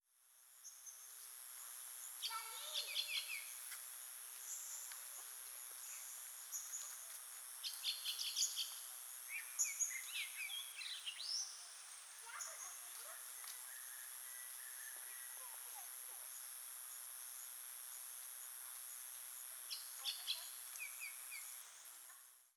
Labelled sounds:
White-headed Starling (Sturnia erythropygia)
- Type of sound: subsong
- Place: Chidiya Tapu, South Andaman, Andaman and Nicobar Islands, India
- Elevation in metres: 60
- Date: 2022-12-11 14:00